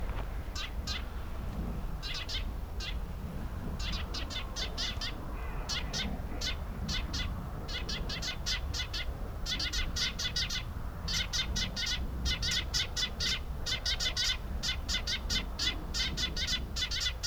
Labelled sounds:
Eurasian Tree Sparrow (Passer montanus)
- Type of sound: call
- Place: Bratislava, Bratislava IV, Bratislava Region, Slovakia
- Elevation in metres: 140
- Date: 2022-12-17 16:00
- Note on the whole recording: the edge of the alluvial forest, the recording is not edited